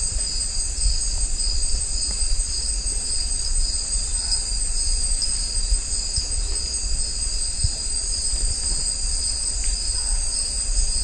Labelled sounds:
Tawny-bellied Screech Owl (Megascops watsonii)
- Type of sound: song